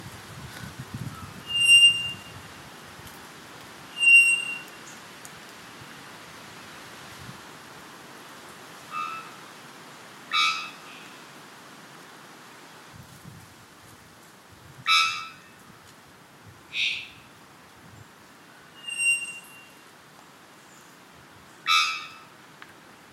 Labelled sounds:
Three-wattled Bellbird (Procnias tricarunculatus)
- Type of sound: song
- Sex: male
- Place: Children's Eternal Rain Forest Bajo del Tigre, Costa Rica
- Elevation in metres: 1300
- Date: 2019-03-21 10:00